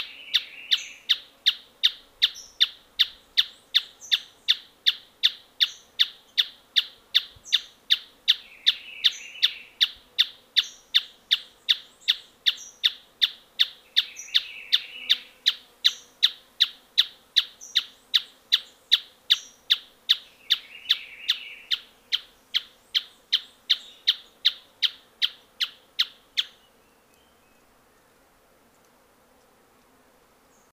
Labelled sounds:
Rock Tapaculo (Scytalopus petrophilus)
- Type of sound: song